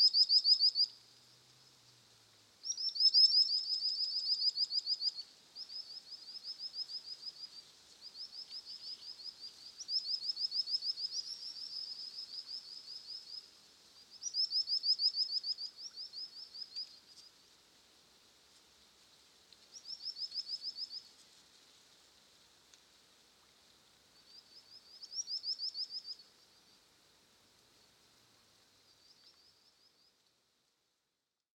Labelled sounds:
Common Sandpiper (Actitis hypoleucos)